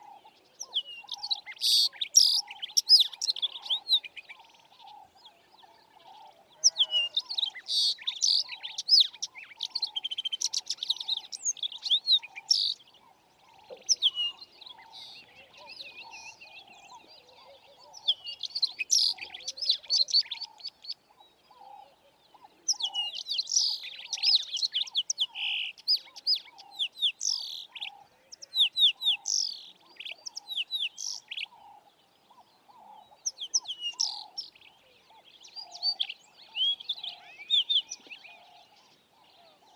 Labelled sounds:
White-throated Canary (Crithagra albogularis)
- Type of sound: song